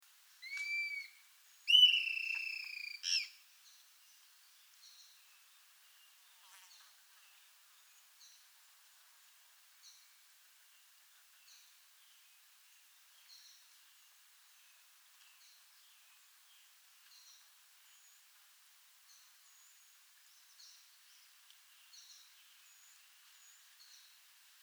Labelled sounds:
Dusky-capped Flycatcher (Myiarchus tuberculifer)
- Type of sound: call
- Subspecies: olivascens
- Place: South Fork Cave Creek Canyon, Chiricahua Mountains, Cochise County, Arizona, United States
- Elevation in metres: 1600
- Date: 2020-07-12 08:50
- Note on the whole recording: about 15 m up under the canopy of sycamores; two birds present, just one probably doing most of the vocalizing